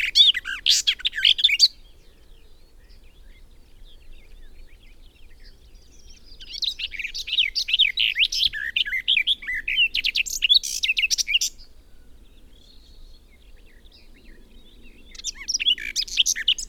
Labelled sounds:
Garden Warbler (Sylvia borin)
- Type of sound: song